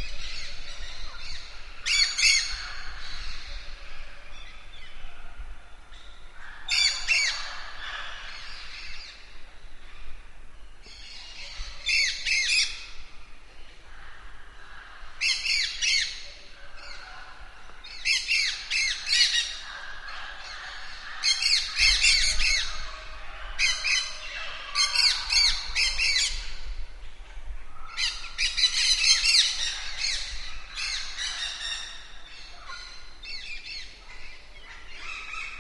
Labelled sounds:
Dusky-headed Parakeet (Aratinga weddellii)
- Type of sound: call